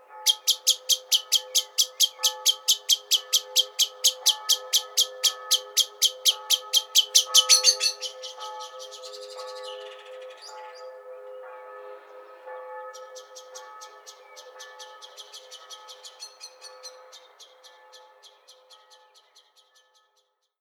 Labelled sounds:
Common Blackbird (Turdus merula)